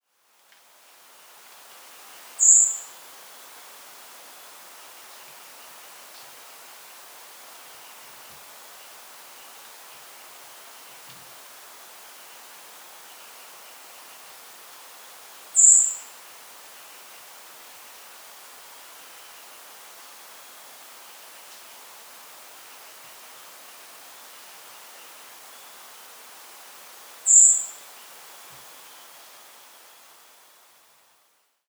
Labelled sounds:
Black-breasted Thrush (Turdus dissimilis)
- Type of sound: call
- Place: Gaoligongshan National Nature Reserve, China
- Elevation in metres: 1800
- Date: 2017-12-26 09:30